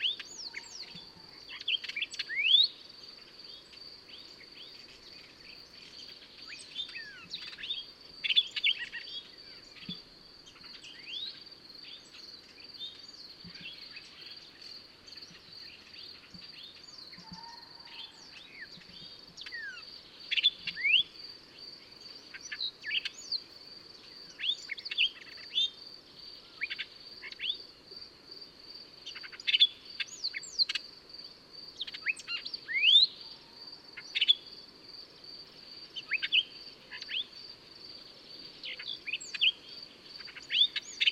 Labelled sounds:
Hooded Oriole (Icterus cucullatus)
- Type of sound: dawn song